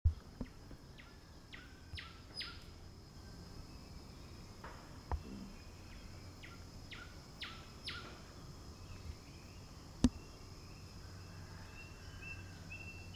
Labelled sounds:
Rusty-breasted Whistler (Pachycephala fulvotincta)
- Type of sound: song
- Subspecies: javana
- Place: Bedugul, Tabanan, Bali, Indonesia
- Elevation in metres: 1400
- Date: 2017-03-19 08:30